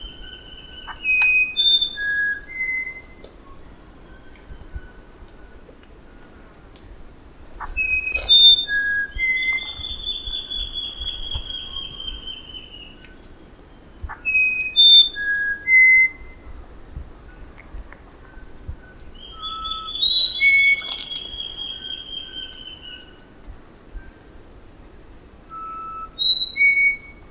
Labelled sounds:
Musician Wren (Cyphorhinus arada)
- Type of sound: song
- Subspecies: interpositus
- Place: Parque Nacional da Amazônia, Brazil
- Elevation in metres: 90
- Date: 2016-11-20 07:30